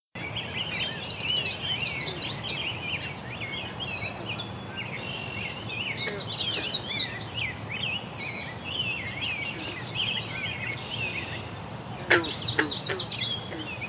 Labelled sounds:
American Yellow Warbler (Setophaga aestiva)
- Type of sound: song
- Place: Millbury, Worcester, Massachusetts, United States
- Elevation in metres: 140
- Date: 2013-06-22 05:00
- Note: Dawn Chorus